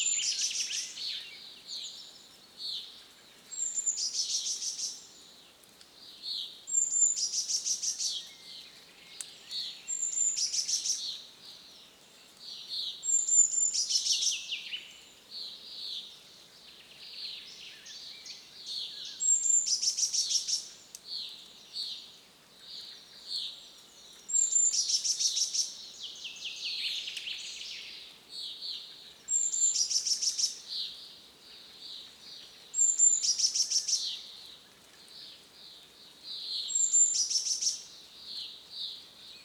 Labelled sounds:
Eurasian Blue Tit (Cyanistes caeruleus)
- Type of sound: call